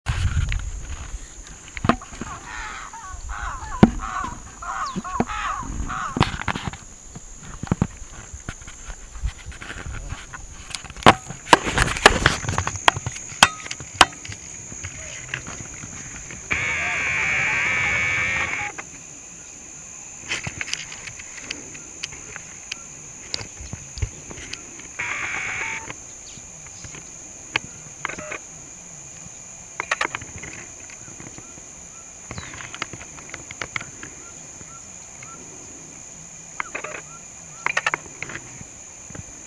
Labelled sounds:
Red-throated Caracara (Ibycter americanus)
- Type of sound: call
- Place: San Carlos Guaroa, Meta, Colombia
- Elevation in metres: 220
- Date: 2013-10-05 07:30